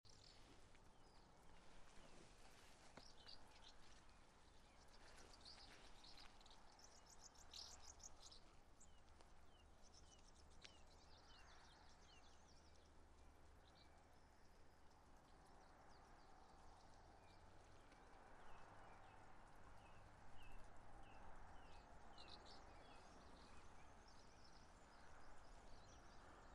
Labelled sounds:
Asian House Martin (Delichon dasypus)
- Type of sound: call
- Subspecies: cashmeriense
- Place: near Huayanzi tunnel, Balang Shan, Sichuan, China
- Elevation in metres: 3500
- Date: 2016-05-22 08:00
- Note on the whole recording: Calls given in flight by at least three different pairs visiting nests with small young on underside of crevices close to the tunnel. Background noise from road traffic